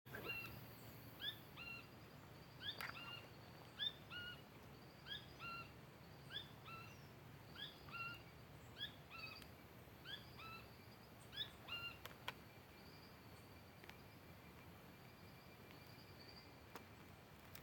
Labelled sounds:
Stripe-breasted Spinetail (Synallaxis cinnamomea)
- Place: Laguna de Pedro Palo, Cundinamarca, Colombia
- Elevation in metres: 2000
- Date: 2022-06-27 09:30